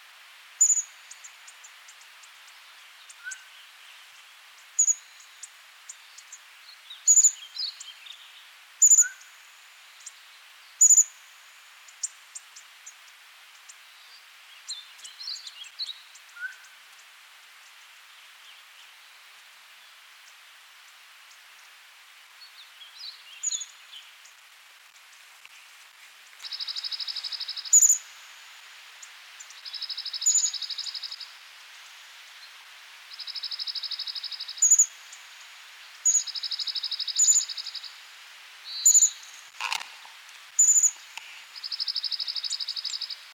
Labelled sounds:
American Bushtit (Psaltriparus minimus)
- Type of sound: call